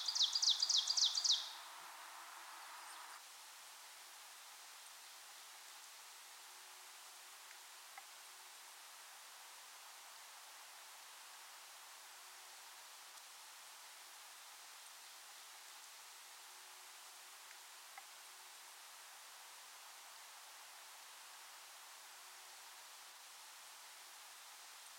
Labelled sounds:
Ovenbird (Seiurus aurocapilla)
- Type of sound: song